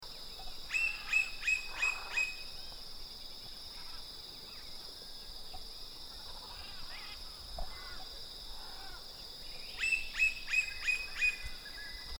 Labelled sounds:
Blond-crested Woodpecker (Celeus flavescens)
- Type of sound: drumming, song
- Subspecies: flavescens
- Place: Faz. Verde Mar, Ribas do Rio Pardo, Mato Grosso do Sul, Brazil
- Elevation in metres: 380
- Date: 2012-09-12 06:30
- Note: FNJV 29489 - Casa da Floresta